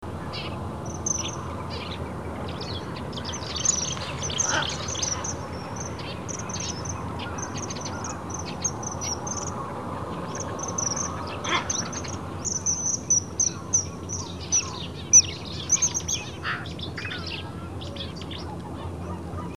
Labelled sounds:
Common Kingfisher (Alcedo atthis)
- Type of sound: call
- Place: Saintes-Maries-de-la-Mer, Bouches-du-Rhone, Provence-Alpes-Côte d'Azur, France
- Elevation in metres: 0
- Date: 1992-12-13